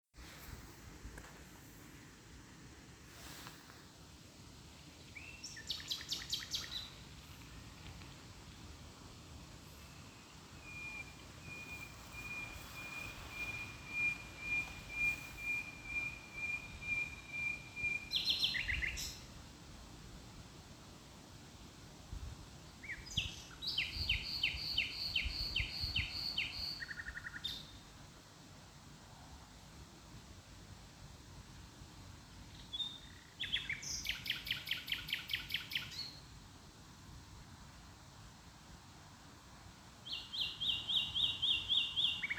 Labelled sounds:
Common Nightingale (Luscinia megarhynchos)
- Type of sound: song
- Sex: male
- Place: Stiglötsgatan (near Linköping), Linköping Municipality, Östergötlands län, Sweden
- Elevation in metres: 40
- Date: 2022-05-21 00:30